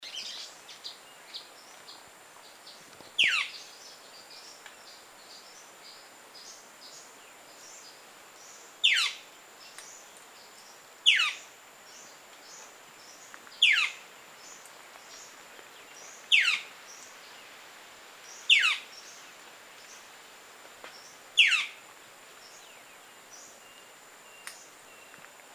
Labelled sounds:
Halmahera Cuckooshrike (Edolisoma parvulum)
- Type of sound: call
- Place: Weda, Central Halmahera, North Maluku, Indonesia
- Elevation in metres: 40
- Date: 2016-10-08 10:00